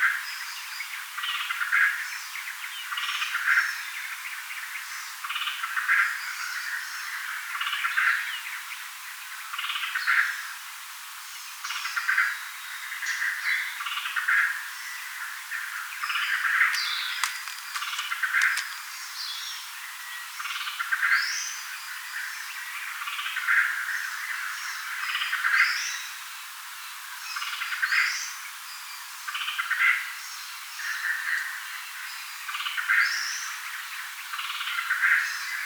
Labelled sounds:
Little Greenbul (Eurillas virens)
- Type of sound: call